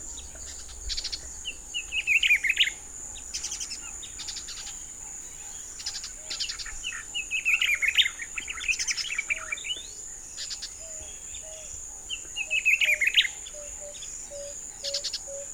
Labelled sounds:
Whistling Cisticola (Cisticola lateralis)
- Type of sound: song
- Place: Kakum NP, Ghana
- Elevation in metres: 140
- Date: 2001-01-16 08:00
- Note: No modification. Within about a kilometre from the entrance of Kakum NP, inside the park